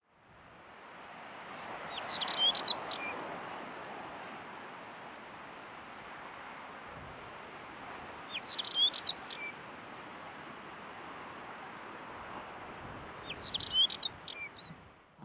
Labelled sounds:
Spectacled Warbler (Curruca conspicillata)
- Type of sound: song
- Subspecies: orbitalis
- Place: Maxorata (near Antigua), Las Palmas, Canarias, Spain
- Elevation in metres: 10
- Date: 2016-04-06 19:30